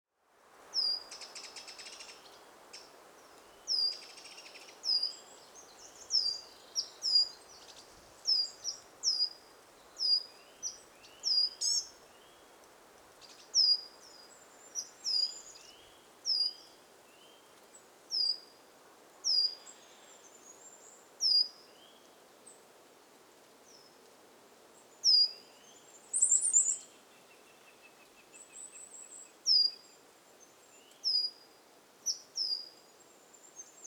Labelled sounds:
Coal Tit (Periparus ater)
- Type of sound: call
- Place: Le Bousquet, Aude, Occitanie, France
- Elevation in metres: 1400
- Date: 2024-03-16 15:25